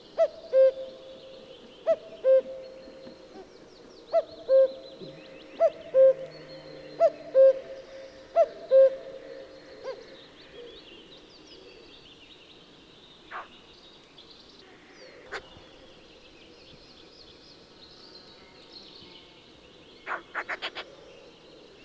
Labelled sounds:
Common Cuckoo (Cuculus canorus)